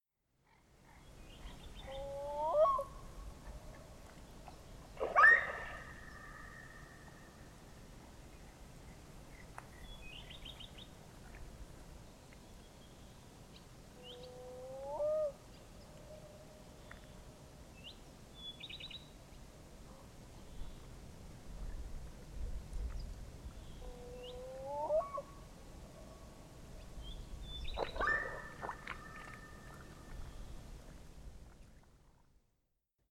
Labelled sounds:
Black-throated Loon (Gavia arctica)
- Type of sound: call
- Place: Malå Municipality, Västerbottens län, Sweden
- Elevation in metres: 380
- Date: 2020-05-25 22:00